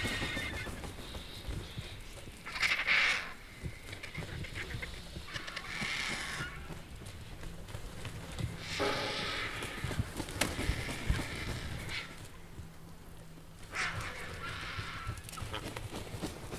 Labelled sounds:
Griffon Vulture (Gyps fulvus)
- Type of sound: call